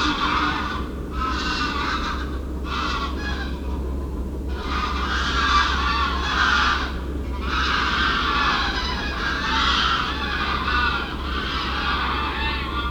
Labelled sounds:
Greylag Goose (Anser anser)
- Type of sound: nocturnal flight call